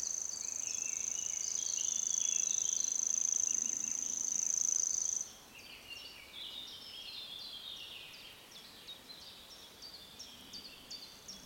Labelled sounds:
Common Grasshopper Warbler (Locustella naevia)
- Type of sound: song